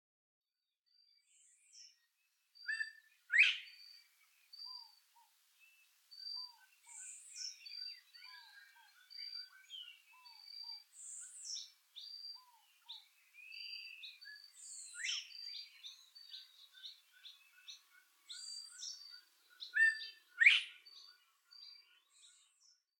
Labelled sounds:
Northern Bobwhite (Colinus virginianus)
- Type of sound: song
- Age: adult
- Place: La Rinconada, Ocozocoautla de Espinosa, Chiapas, Mexico
- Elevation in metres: 900
- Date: 2013-08-08 14:19